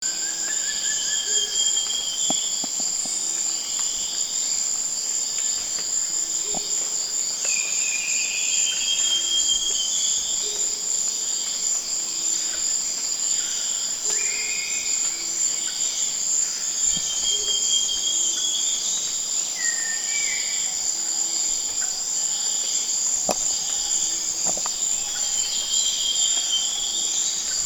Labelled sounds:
Amazonian Grosbeak (Cyanoloxia rothschildii)
- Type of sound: song
- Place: Cujubim, Rondônia, Brazil
- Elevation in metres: 110
- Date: 2014-11-06 06:00
- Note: FCF1145 - Fonoteca Casa da Floresta